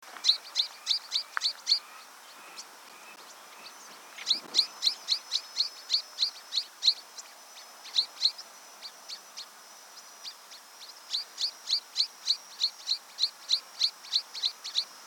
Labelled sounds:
Levaillant's Cisticola (Cisticola tinniens)
- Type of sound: alarm call
- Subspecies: tinniens
- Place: Benfontijn Gamereserve, Lejweleputswa, Free State, South Africa
- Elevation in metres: 1200
- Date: 2013-01-05